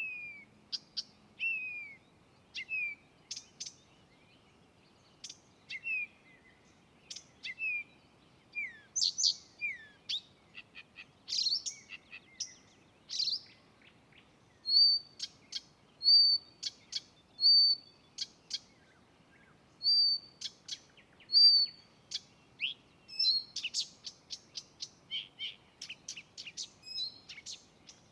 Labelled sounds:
Blyth's Reed Warbler (Acrocephalus dumetorum)
- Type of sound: song